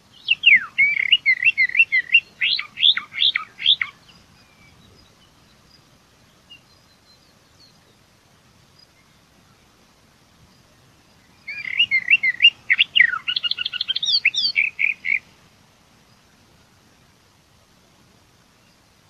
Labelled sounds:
Eastern Orphean Warbler (Curruca crassirostris)
- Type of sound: song